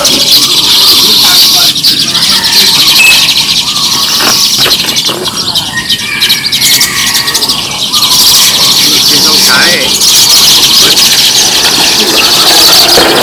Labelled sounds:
Baya Weaver (Ploceus philippinus)
- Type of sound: call, song
- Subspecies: angelorum
- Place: eBird hotspot: Pak Phli--Tha Ruea paddies & aquaculture ponds, Thailand
- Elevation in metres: 10
- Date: 2024-03-16 07:00